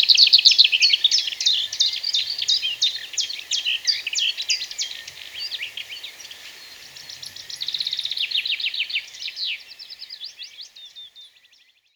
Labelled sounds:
Lesser Whitethroat (Curruca curruca)
- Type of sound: song